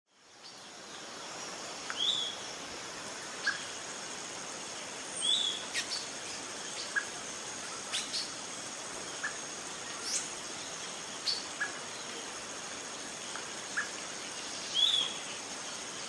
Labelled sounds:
Piratic Flycatcher (Legatus leucophaius)
- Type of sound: song
- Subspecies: leucophaius
- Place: ACM Riberas del Zamora, Limón Indanza, Morona Santiago, Ecuador
- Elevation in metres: 1000
- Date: 2014-01-20 09:00